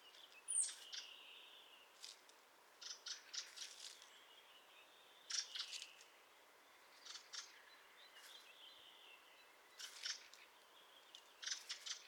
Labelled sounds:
Redwing (Turdus iliacus)